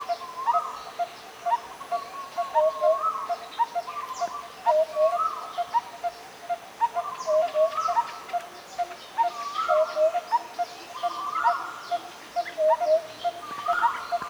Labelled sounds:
Eurasian Hoopoe (Upupa epops)
- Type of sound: song
- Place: Cha-am Forest Park, Thailand
- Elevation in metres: 10
- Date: 2023-02-05 09:12